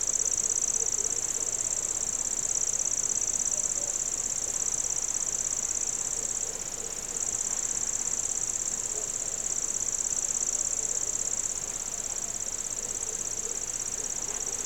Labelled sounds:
Lanceolated Warbler (Locustella lanceolata)
- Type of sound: song